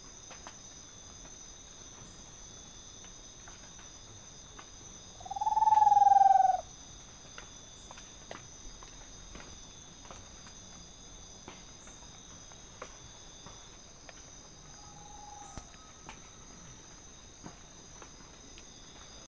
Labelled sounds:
Choco Screech Owl (Megascops centralis)